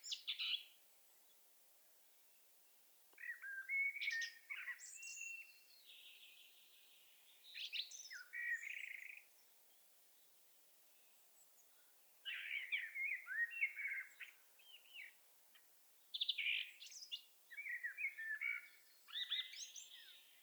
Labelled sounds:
Common Blackbird (Turdus merula)
- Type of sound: song